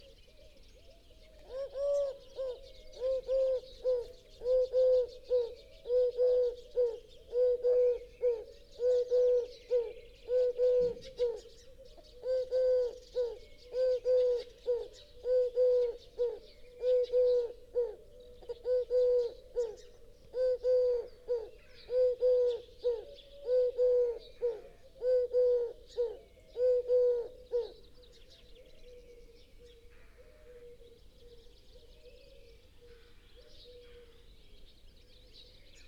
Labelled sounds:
Eurasian Collared Dove (Streptopelia decaocto)
- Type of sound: song
- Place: Ryedale District (near Helperthorpe), North Yorkshire, England, United Kingdom
- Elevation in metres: 80
- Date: 2015-05-07 05:35